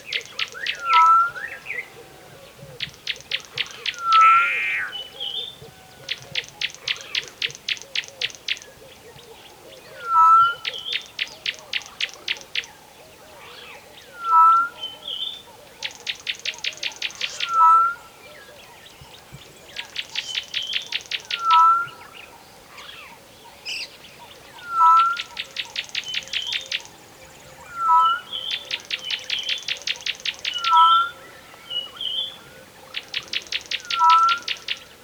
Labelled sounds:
Tropical Boubou (Laniarius major)